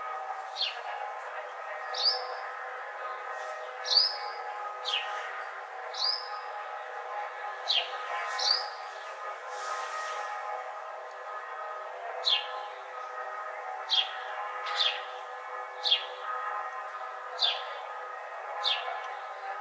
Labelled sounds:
House Sparrow (Passer domesticus)